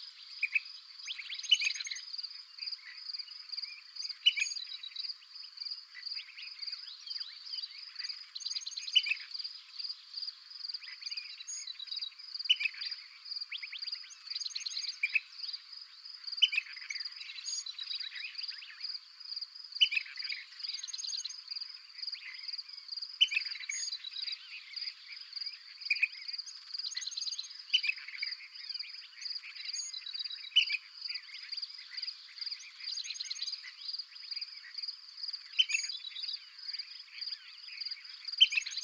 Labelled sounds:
Ash-throated Flycatcher (Myiarchus cinerascens)
- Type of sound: dawn song